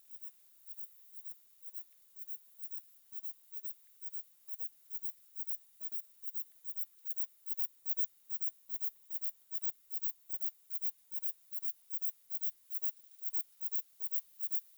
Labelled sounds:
Platycleis intermedia
- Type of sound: calling song
- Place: Pont de Lô Bainat (near L'Albère), Pyrénées-Orientales, Occitanie, France
- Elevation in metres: 650
- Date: 2023-07-20 23:30